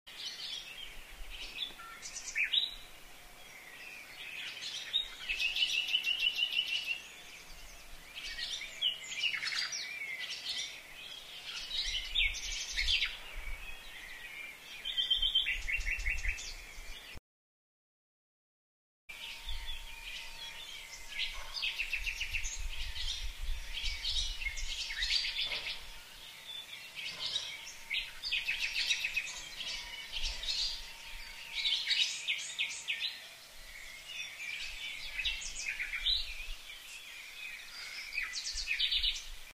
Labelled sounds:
Barn Swallow (Hirundo rustica)
- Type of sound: flight call
- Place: castaño del robledo, huelva, andalucía, Spain
- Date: 2015-06-01